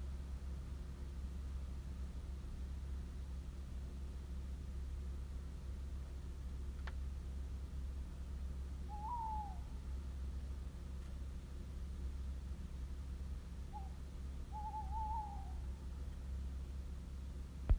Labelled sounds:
Tawny Owl (Strix aluco)
- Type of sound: call